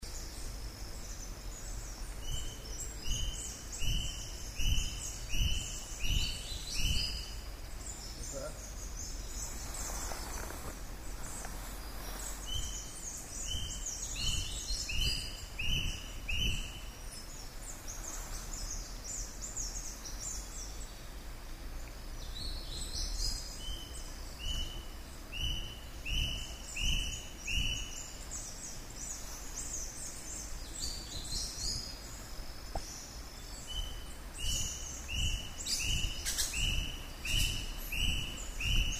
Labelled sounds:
Rusty-breasted Cuckoo (Cacomantis sepulcralis)
- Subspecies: virescens
- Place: Sulawesi, Lore Lindu, Danau Tambing, Indonesia
- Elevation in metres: 1700
- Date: 2011-08-11 15:05